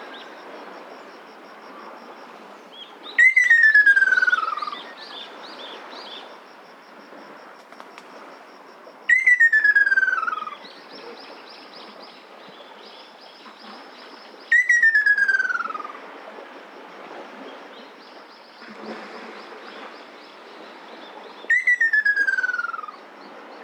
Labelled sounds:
Ruddy Kingfisher (Halcyon coromanda)
- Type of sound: song